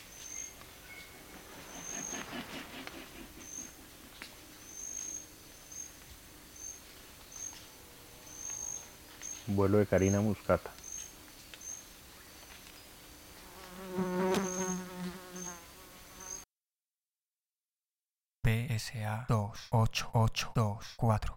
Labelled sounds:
Muscovy Duck (Cairina moschata)
- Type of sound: mecánico
- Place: Colombia Resguardo Unificado Selva de Matavén, Cumaribo, Vichada, Colombia
- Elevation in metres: 220